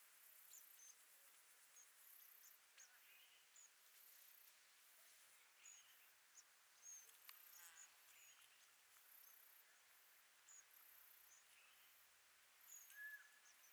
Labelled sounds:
White-browed Tit-warbler (Leptopoecile sophiae)